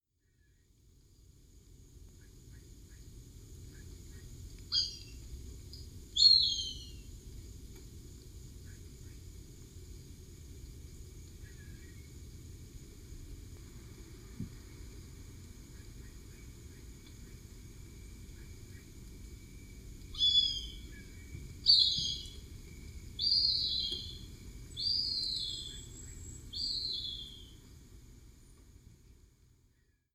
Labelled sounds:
Mississippi Kite (Ictinia mississippiensis)
- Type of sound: call
- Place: Skidaway Island, Chatham County, GA USA, United States
- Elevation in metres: 5
- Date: 2017-07-26 15:30